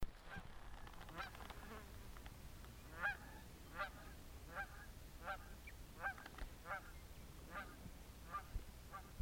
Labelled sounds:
Canada Goose (Branta canadensis)
- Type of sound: call
- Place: Willow Creek Rec Area, Liberty County, Montana, United States
- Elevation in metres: 900
- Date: 2016-04-17 16:59